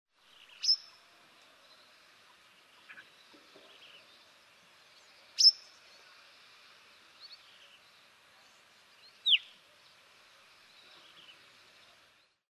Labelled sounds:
Cape Wagtail (Motacilla capensis)
- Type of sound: call
- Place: Wakkerstroom area, Kwazulu-Natal, South Africa
- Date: 2014-11-06 11:00